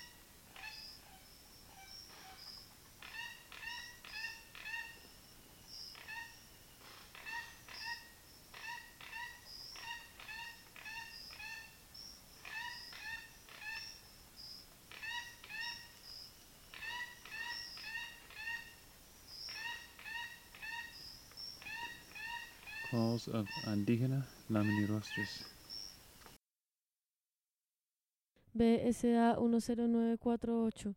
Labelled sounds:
Plate-billed Mountain Toucan (Andigena laminirostris)
- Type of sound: song